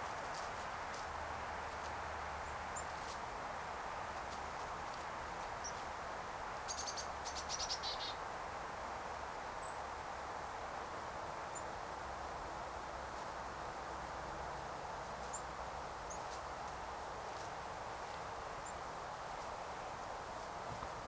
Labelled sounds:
Carolina Chickadee (Poecile carolinensis)